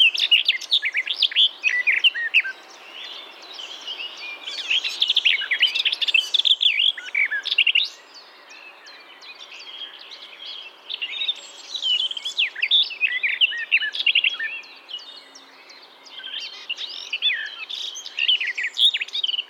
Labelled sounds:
Garden Warbler (Sylvia borin)
- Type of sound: song